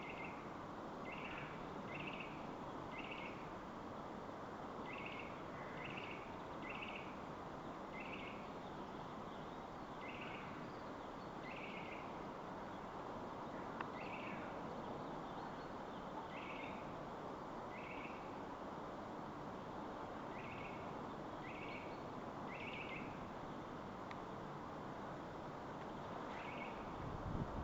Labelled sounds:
Eurasian Nuthatch (Sitta europaea)
- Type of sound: song